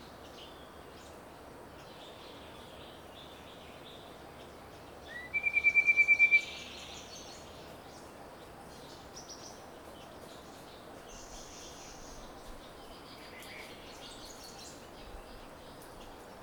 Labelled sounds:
Rufous-capped Babbler (Cyanoderma ruficeps)